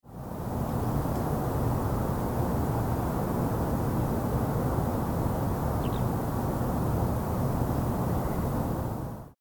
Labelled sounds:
Eurasian Skylark (Alauda arvensis)
- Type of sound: flight call, nocturnal flight call
- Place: Pihlajamäki, Helsinki, Uusimaa, Finland
- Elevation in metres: 40
- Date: 2019-09-28 02:30